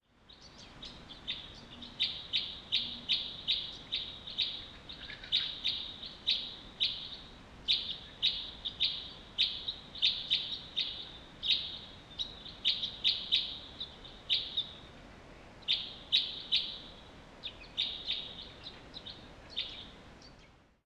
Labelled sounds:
Red Crossbill (Loxia curvirostra)
- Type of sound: flight call
- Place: Stor-Bränntjärnmyran, Vindeln Municipality, Västerbottens län, Sweden
- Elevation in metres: 220
- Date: 2021-09-29 07:00